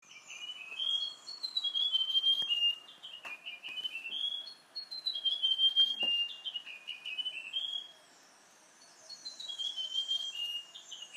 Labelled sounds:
Russet-crowned Warbler (Myiothlypis coronata)
- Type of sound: song
- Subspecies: elata
- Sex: female, male
- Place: Tandayapa Valley, Pichincha, Ecuador
- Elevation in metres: 2300
- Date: 2016-09-26 09:00